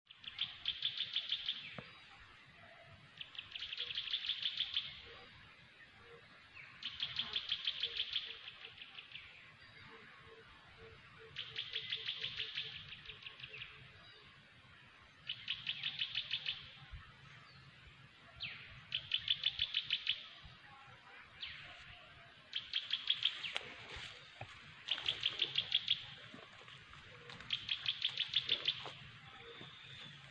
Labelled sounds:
Grey-backed Camaroptera (Camaroptera brevicaudata)
- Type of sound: song
- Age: adult
- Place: Mandegee farm, oloitoktok, Kenya
- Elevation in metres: 1500
- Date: 2021-12-19 10:20
- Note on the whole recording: in bushes